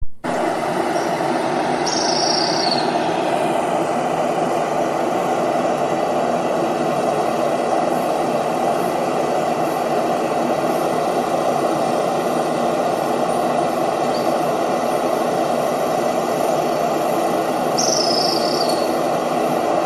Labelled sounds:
Ecuadorian Tyrannulet (Phylloscartes gualaquizae)
- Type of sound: song
- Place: Serrano Yacu, Peru
- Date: 2008-08-01 14:20